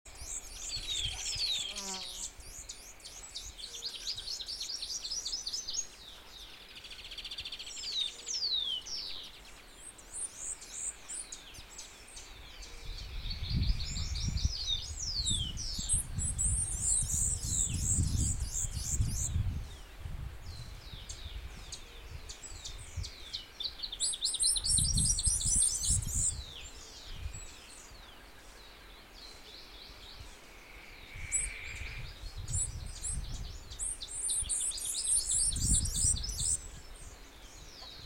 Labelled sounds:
Black-fronted Brushfinch (Atlapetes nigrifrons)
- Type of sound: call
- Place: Manuare, Cesar, Colombia
- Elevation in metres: 1700
- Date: 2014-07-31 00:00